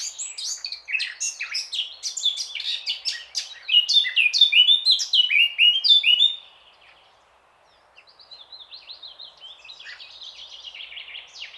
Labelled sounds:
Eurasian Blackcap (Sylvia atricapilla)
- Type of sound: song